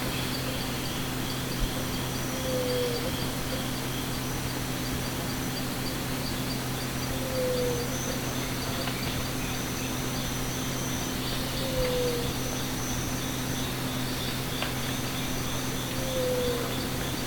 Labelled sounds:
Grey-fronted Dove (Leptotila rufaxilla)
- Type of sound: song
- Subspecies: dubusi
- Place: La Selva Lodge, Sucumbios/Napo, Ecuador
- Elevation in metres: 230
- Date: 1991-02-12